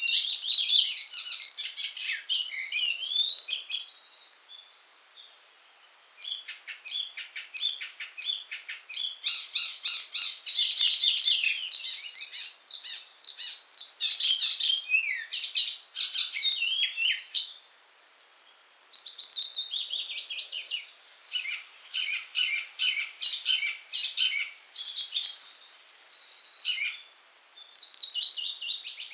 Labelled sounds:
Icterine Warbler (Hippolais icterina)